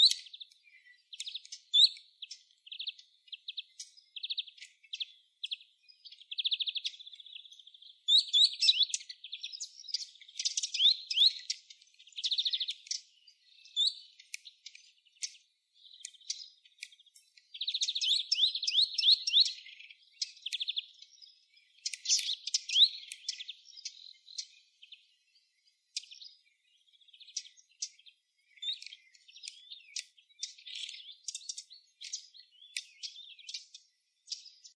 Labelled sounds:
Palestine Sunbird (Cinnyris osea)